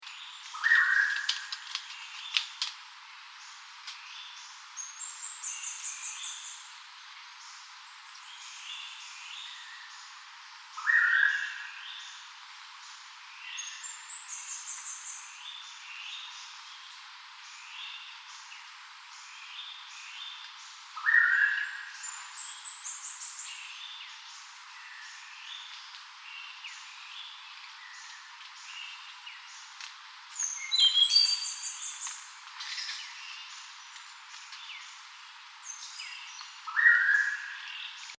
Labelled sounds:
Bar-bellied Pitta (Hydrornis elliotii)
- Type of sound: song
- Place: Cat Tien National Park, Cochinchina, Vietnam